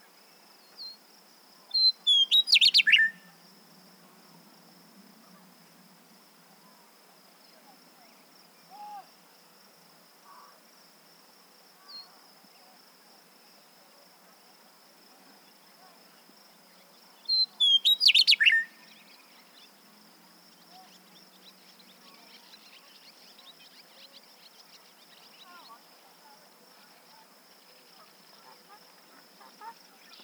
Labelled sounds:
Western Meadowlark (Sturnella neglecta)
- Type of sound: song